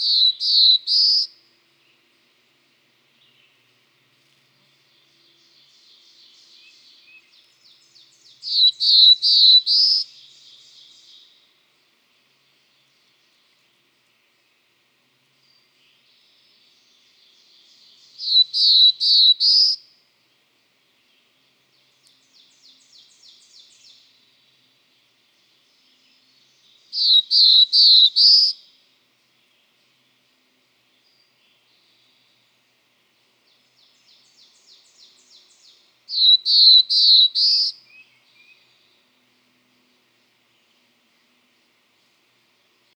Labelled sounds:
Black-throated Blue Warbler (Setophaga caerulescens)
- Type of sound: song